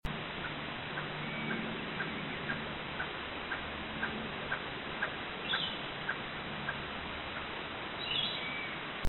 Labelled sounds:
White-throated Toucanet (Aulacorhynchus albivitta)
- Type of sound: song
- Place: Parque Natural Chicaque, Colombia
- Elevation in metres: 2500
- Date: 2008-12-26 07:00